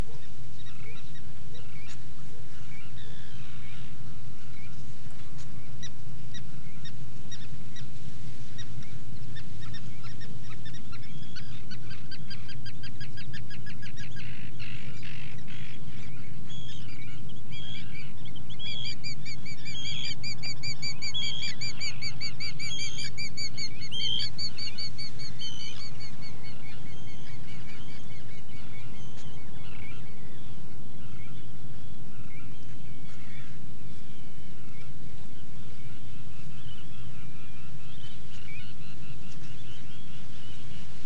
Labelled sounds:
Arctic Tern (Sterna paradisaea)
- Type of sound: flight call
- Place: Carne, Wexford, County Wexford, Ireland
- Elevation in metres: 0
- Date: 2022-07-07 07:30